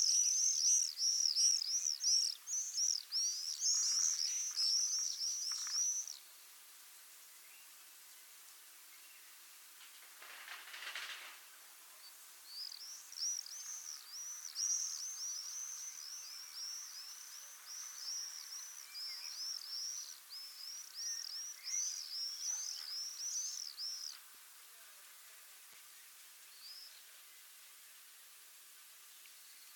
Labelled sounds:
Common Swift (Apus apus)